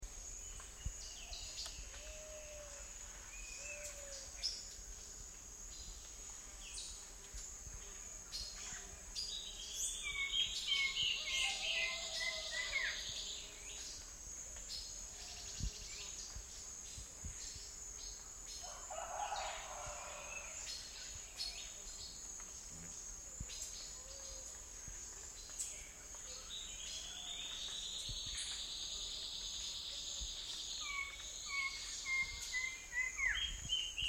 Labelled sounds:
Mouse-colored Antshrike (Thamnophilus murinus)
- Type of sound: song
- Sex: male
- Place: San Lorenzo, Loreto, Peru
- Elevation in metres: 160
- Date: 2013-06-19